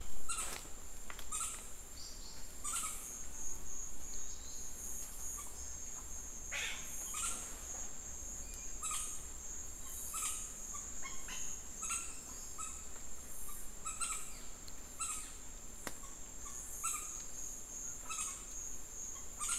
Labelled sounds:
Crimson-crested Woodpecker (Campephilus melanoleucos)
- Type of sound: song
- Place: Chiroisla, Orellana, Ecuador
- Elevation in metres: 220
- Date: 2014-08-06 10:00